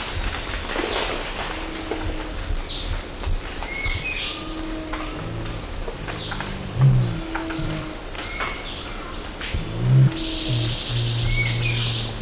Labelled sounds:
Razor-billed Curassow (Mitu tuberosum)
- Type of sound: song